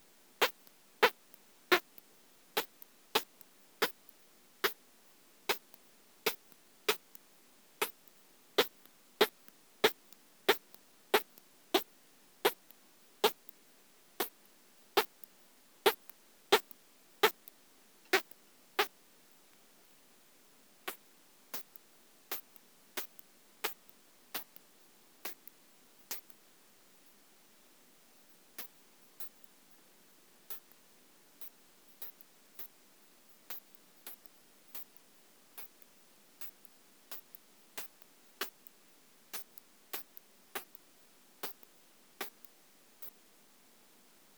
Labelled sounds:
Large Speckled Bush-cricket (Isophya pyrenaea)
- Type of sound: calling song